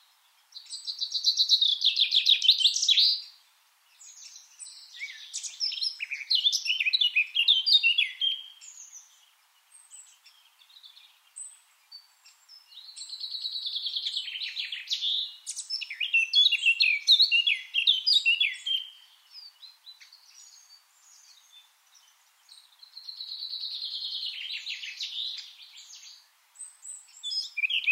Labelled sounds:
Eurasian Blackcap (Sylvia atricapilla)
- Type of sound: song